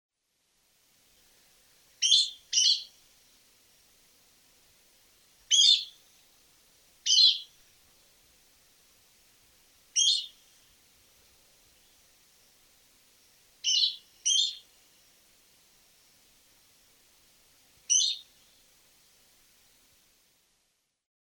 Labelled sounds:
Andean Slaty Thrush (Turdus nigriceps)
- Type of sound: call
- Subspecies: nigriceps
- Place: Sierra Chica, Villa Gral Belgrano, Calamuchita, Cordoba, Argentina